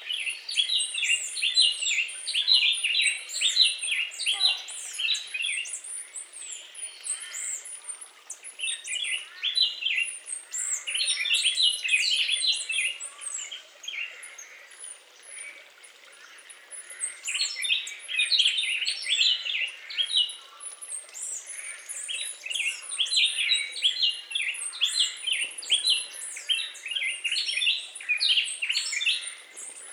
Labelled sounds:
Grey-breasted Wood Wren (Henicorhina leucophrys)
- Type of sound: song